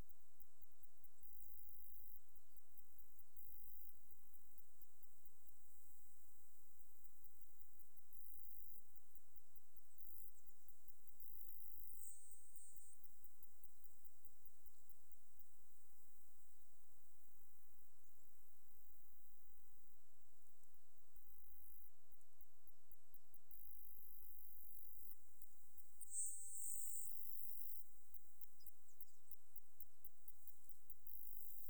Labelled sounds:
Caribbean meadow katydid (Conocephalus cinereus)
- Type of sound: calling song